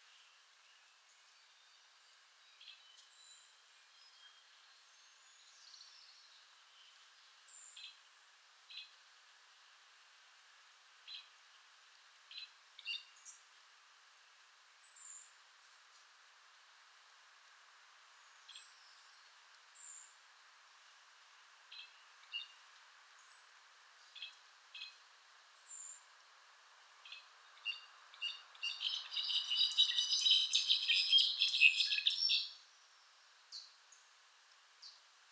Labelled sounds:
Brown-backed Solitaire (Myadestes occidentalis)
- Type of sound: song